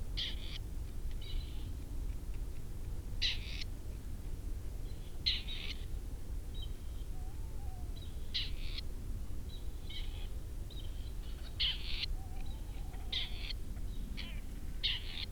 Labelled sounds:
Grey Partridge (Perdix perdix)